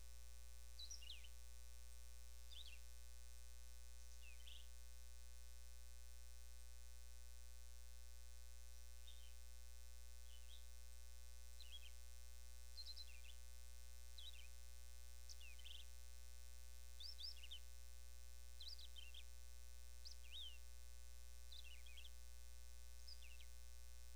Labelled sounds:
Red-eyed Vireo (Vireo olivaceus)
- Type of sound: song
- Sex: male
- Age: adult
- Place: Peace River E (near Moberly Lake), Peace River, British Columbia, Canada
- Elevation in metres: 700
- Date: 1986-07-06 09:30